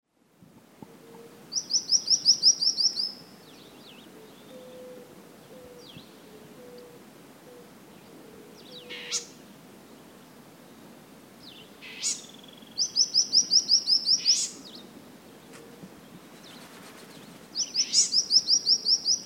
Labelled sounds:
White-browed Gnatcatcher (Polioptila bilineata)
- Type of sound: song
- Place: Reserva Natural La Ceiba (Zapotillo - Loja) Malvas, Ecuador
- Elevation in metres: 260
- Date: 2015-02-20 07:15
- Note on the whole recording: Malvas - Sampling Point 1